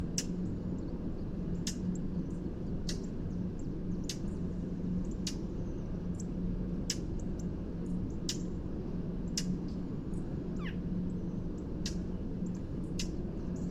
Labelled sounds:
Long-billed Thrasher (Toxostoma longirostre)
- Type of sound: call
- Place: General Bravo, Nuevo León, Mexico
- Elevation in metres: 260
- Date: 2017-07-17 09:30
- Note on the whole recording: Wildtronics mono amplified DR05 doble calls with soft notes